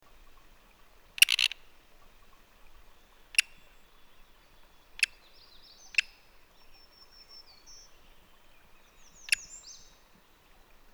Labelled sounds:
Black-backed Woodpecker (Picoides arcticus)
- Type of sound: call
- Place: Moose Brook, Coos Co., New Hampshire, United States
- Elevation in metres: 640
- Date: 2011-05-26 10:30